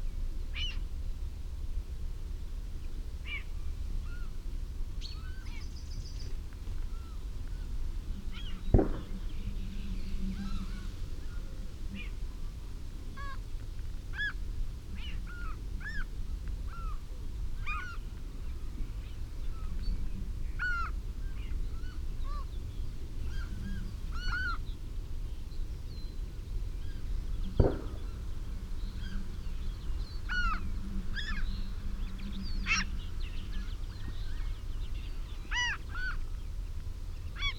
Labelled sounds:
Common Gull (Larus canus)